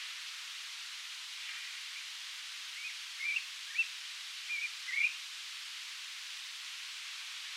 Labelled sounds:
Common Ringed Plover (Charadrius hiaticula)
- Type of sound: nocturnal flight call
- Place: Abcoude, De Ronde Venen, Utrecht, Netherlands
- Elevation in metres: 0
- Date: 2020-07-31 01:00
- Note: Calidris canutus